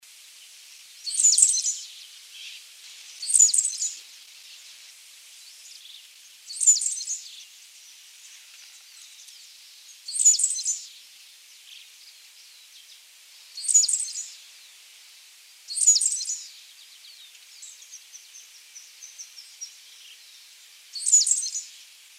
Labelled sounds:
Dull-colored Grassquit (Asemospiza obscura)